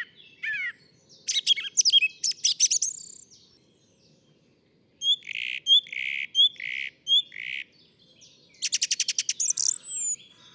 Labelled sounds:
Song Thrush (Turdus philomelos)
- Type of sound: song